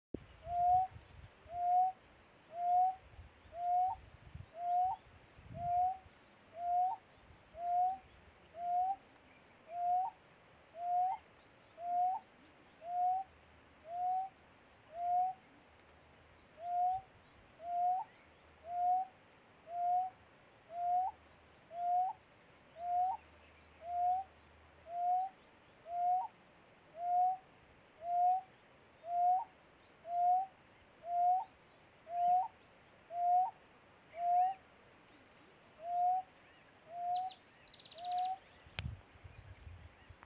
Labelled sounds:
Red-chested Flufftail (Sarothrura rufa)
- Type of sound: song
- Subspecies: rufa
- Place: kwakilusu, oloitoktok, Kenya
- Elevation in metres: 1400
- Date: 2020-05-25 10:18
- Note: Habitat:reeds growing near cultivations